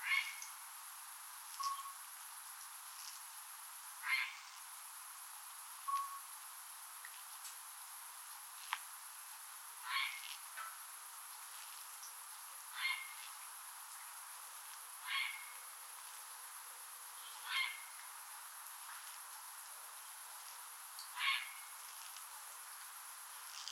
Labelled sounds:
Grey Heron (Ardea cinerea)
- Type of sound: flight call